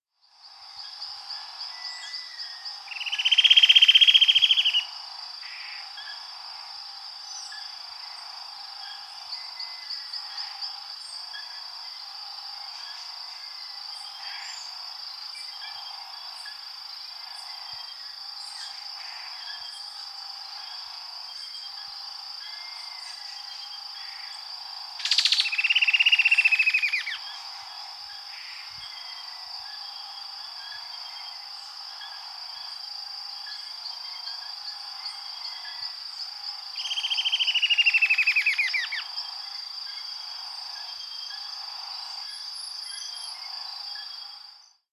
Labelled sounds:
Red-billed Scythebill (Campylorhamphus trochilirostris)
- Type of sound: song
- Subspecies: venezuelensis
- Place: Palmichal area, Carabobo, Venezuela
- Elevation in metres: 600
- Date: 2007-07-26 19:00
- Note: ID certainty 100%. (Archiv. tape 510 side A track 119 seq. A)